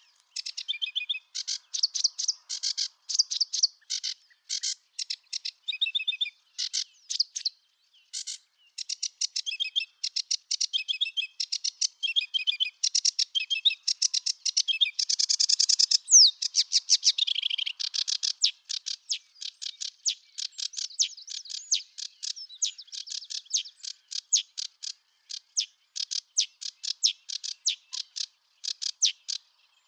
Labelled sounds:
Sedge Warbler (Acrocephalus schoenobaenus)
- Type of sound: song